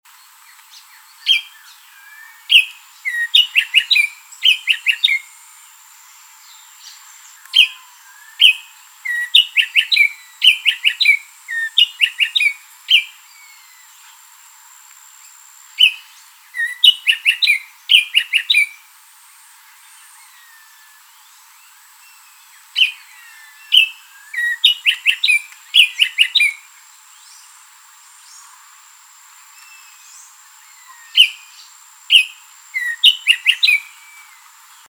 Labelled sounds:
Black-striped Sparrow (Arremonops conirostris)
- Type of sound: song
- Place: Laguna El Vaticano, Colombia
- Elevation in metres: 240
- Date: 2021-04-24 14:30